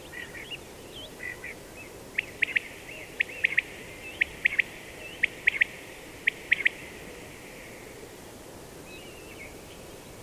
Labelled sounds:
Common Quail (Coturnix coturnix)
- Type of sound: song